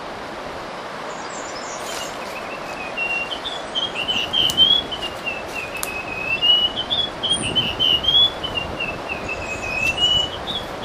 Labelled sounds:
Russet-crowned Warbler (Myiothlypis coronata)
- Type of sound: song